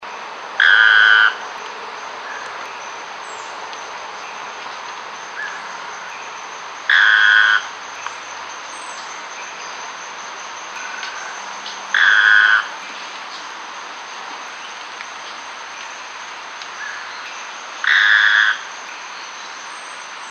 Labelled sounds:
Southern Bentbill (Oncostoma olivaceum)
- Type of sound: song
- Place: Parque Nacional Soberania, Panama
- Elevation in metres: 140
- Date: 2004-12-10 09:00